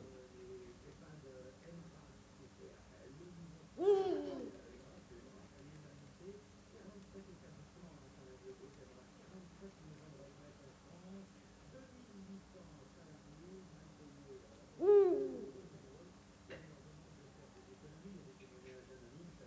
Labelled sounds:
Eurasian Eagle-Owl (Bubo bubo)
- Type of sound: song